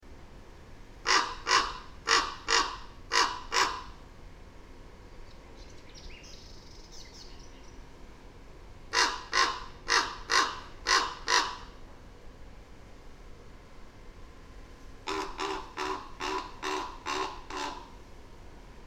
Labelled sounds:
Northern Raven (Corvus corax)
- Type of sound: call
- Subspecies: clarionensis
- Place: Isla Clarion, Mexico
- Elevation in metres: 10
- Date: 2022-03-05 15:30